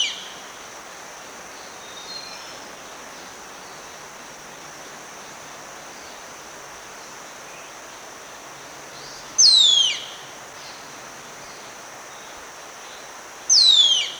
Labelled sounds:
Dusky Broadbill (Corydon sumatranus)
- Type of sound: song